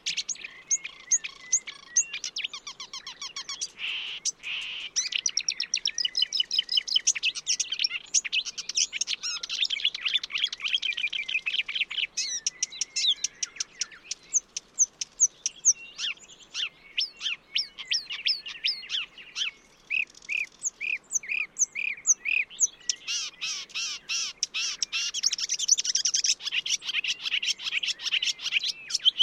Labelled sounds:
Marsh Warbler (Acrocephalus palustris)
- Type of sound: song